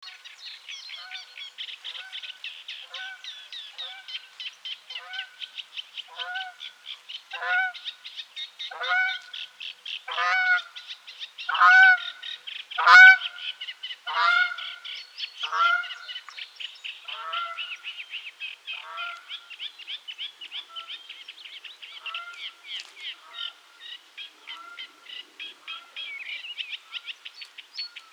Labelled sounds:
Canada Goose (Branta canadensis)
- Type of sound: flight call
- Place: Zellsee S, near Paterzell, Weilheim-Schongau, Oberbayern, Bayern, Germany
- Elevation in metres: 600
- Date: 2019-05-04 09:56
- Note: cut from a longtime MS-recording of more than two hours (8:08 - 10:25) in between the reed